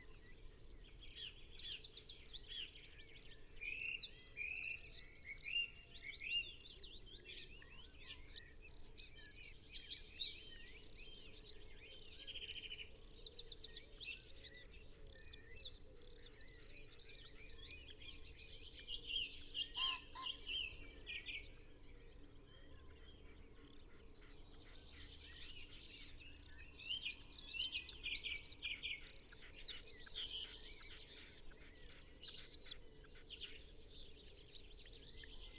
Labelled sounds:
Coal Tit (Periparus ater)
- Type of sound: call